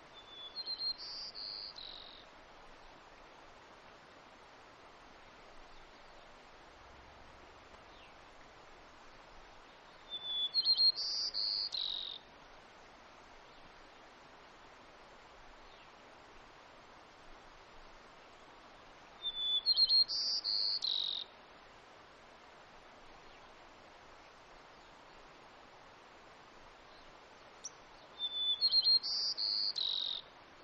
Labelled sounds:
White-crowned Sparrow (Zonotrichia leucophrys)
- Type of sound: song